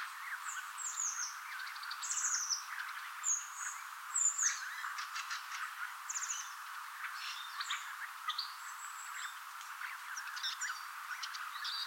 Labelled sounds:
Fieldfare (Turdus pilaris)